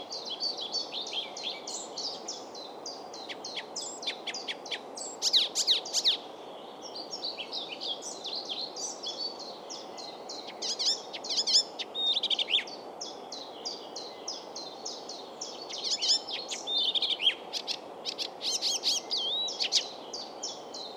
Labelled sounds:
Icterine Warbler (Hippolais icterina)
- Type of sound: song